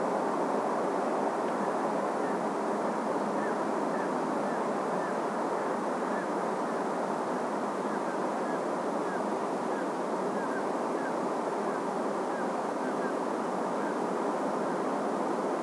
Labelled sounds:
Common Scoter (Melanitta nigra)
- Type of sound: nocturnal flight call
- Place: Kerlouan, France
- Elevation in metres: 10
- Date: 2024-04-26 22:30